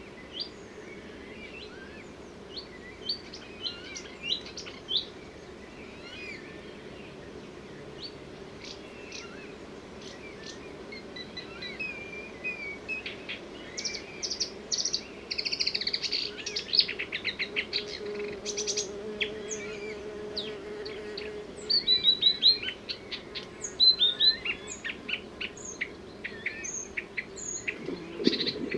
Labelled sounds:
Marsh Warbler (Acrocephalus palustris)
- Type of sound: song